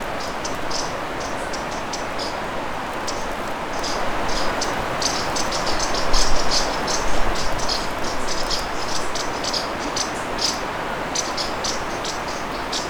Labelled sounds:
Dusky-faced Tanager (Mitrospingus cassinii)
- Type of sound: song
- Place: Río Mulaba, Santa Fe, Provincia de Veraguas, Panama
- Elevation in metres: 340
- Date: 2019-02-20 17:21
- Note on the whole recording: Singing from shrubs alongside Rio Mulaba